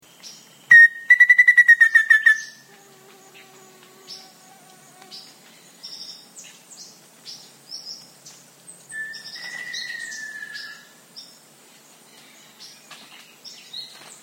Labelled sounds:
Black-faced Antthrush (Formicarius analis)
- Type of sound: song
- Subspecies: analis
- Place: Hamburgo, Riberalta, Beni, Bolivia
- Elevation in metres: 135
- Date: 1995-06-12 9:00
- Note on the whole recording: After playback.Inside low, open, muddy forest